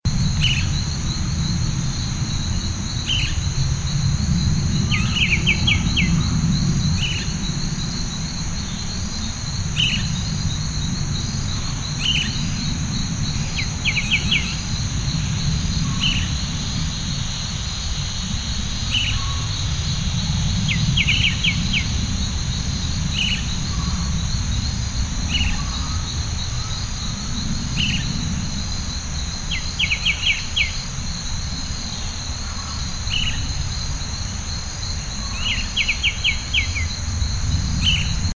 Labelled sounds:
Boat-billed Flycatcher (Megarynchus pitangua)
- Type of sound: call
- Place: Ichilo, Santa Cruz Department, Bolivia
- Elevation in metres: 300
- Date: 2019-02-03 06:20
- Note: the call is like a White-crested Elaenia which is unlikely at this altitude, the bird we saw calling, we thouhgt, was a Variegated Flycatcher. Who can solve this problem?